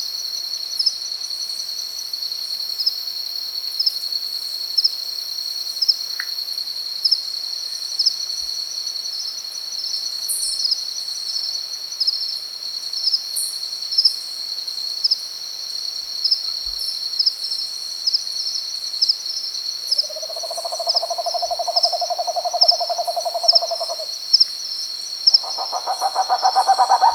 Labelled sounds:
Long-tufted Screech Owl (Megascops sanctaecatarinae)
- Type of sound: song